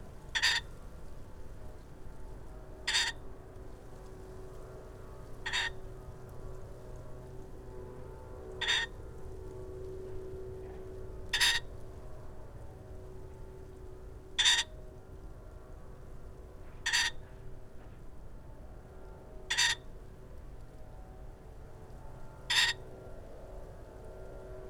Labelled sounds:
Common Pheasant (Phasianus colchicus)
- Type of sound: call